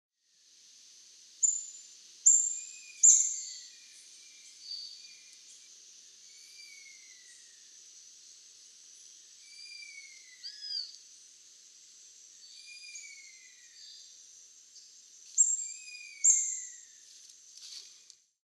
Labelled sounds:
Yellow-olive Flatbill (Tolmomyias sulphurescens)
- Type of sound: song
- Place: Chocopot, Paramaribo outskirts, Suriname
- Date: 2014-03-08 10:30